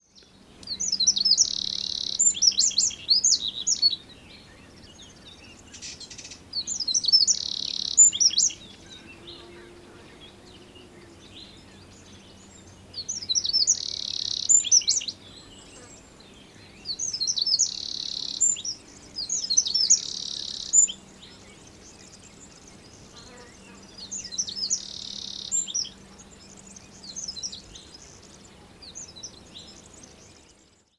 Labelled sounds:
Eurasian Wren (Troglodytes troglodytes)
- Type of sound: song
- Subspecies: kabylorum
- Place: Tinja, Gouvernorat de Bizerte, Tunisia
- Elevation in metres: 50
- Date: 2016-02-03 11:25